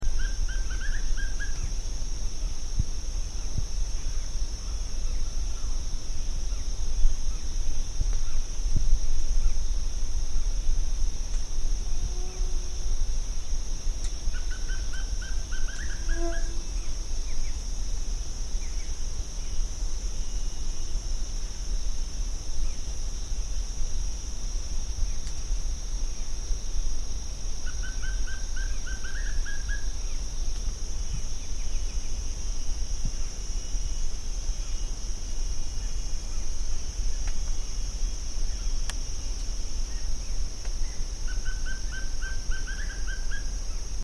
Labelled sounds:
Wing-barred Piprites (Piprites chloris)
- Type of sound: song
- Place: Itajaí-mirim, Parque Nacional da Serra do Itajaí, Presidente Nereu, Santa Catarina, Brazil
- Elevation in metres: 400
- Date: 2009-04-03